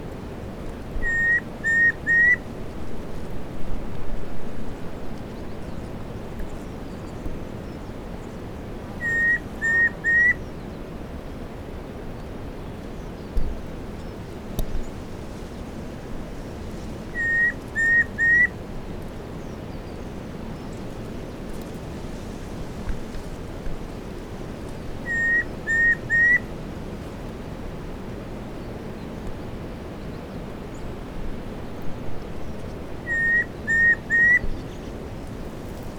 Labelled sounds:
Rufous-faced Antpitta (Grallaria erythrotis)
- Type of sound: song
- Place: Keara, La Paz, BO, Bolivia
- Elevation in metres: 2950
- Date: 2006-01-10 12:13
- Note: Habitat: Degraded pathside chusquea. Weather: Cold, clear. Id-ed by: Voice. Sex of main vocalizer: ?. Number vocalizing: 1